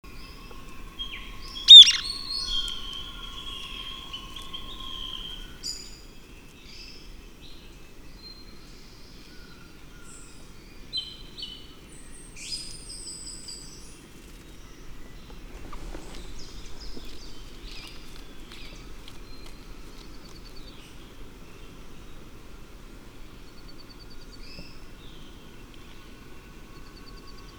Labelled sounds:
Scaled Woodcreeper (Lepidocolaptes squamatus)
- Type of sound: call
- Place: Boa Nova, BA - wet forest, Brazil
- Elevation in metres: 700
- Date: 2001-11-08 07:50
- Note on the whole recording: Natural calls by a pair, carrying nest material to a cleft in a tree where a branch had broken off